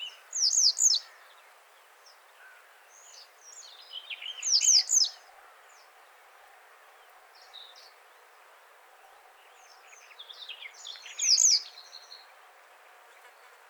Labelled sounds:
Western Yellow Wagtail (Motacilla flava)
- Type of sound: song